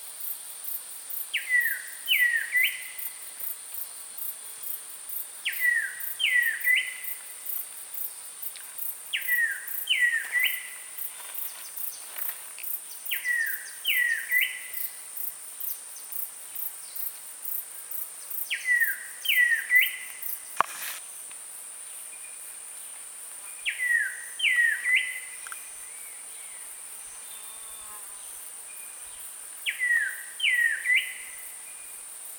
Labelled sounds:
African Emerald Cuckoo (Chrysococcyx cupreus)
- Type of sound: song